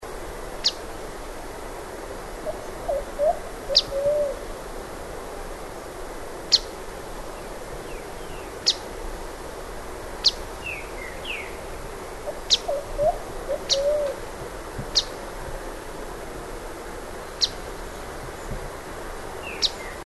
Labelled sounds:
Buff-throated Warbling Finch (Microspingus lateralis)
- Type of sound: call
- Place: Itatiaia National Park - Agulhas Negras road, Brazil
- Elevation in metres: 1700
- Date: 1998-12-10 12:50